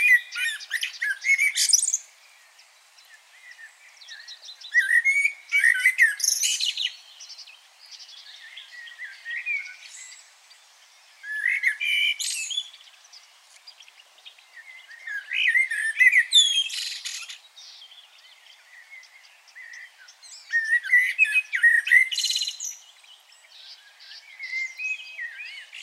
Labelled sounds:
Common Blackbird (Turdus merula)
- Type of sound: song